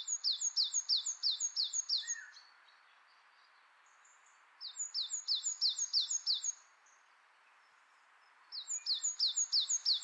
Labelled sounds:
Coal Tit (Periparus ater)
- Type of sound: song